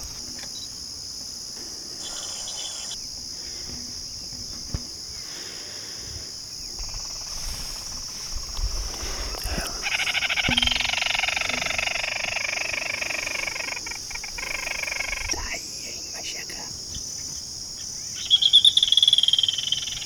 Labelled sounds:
Grey-breasted Crake (Laterallus exilis)